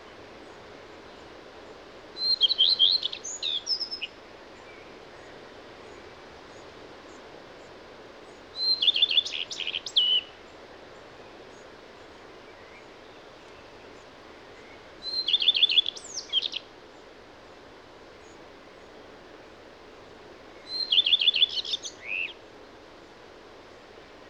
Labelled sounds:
Common Redstart (Phoenicurus phoenicurus)
- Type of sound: song